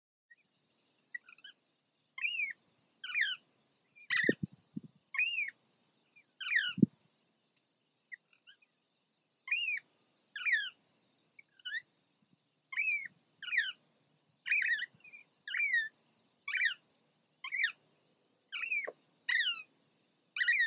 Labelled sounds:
Grey Hypocolius (Hypocolius ampelinus)
- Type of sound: call
- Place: Jahara pool reserve, Kuwait
- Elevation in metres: 0
- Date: 2015-04-20 09:30